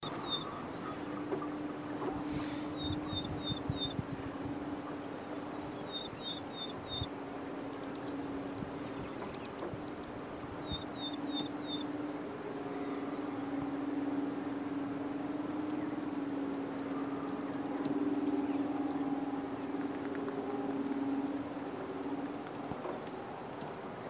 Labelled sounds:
Wing-snapping Cisticola (Cisticola ayresii)
- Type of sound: flight call
- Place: Grahamstown, Western District, Eastern Cape, South Africa
- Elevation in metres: 650
- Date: 2017-02-01 16:00
- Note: Bird heard calling from high up in the air in mid summer